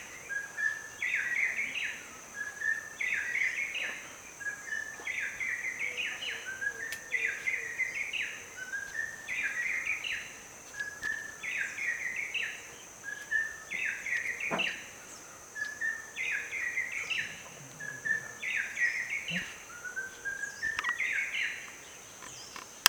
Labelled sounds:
Sri Lanka Spurfowl (Galloperdix bicalcarata)
- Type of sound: call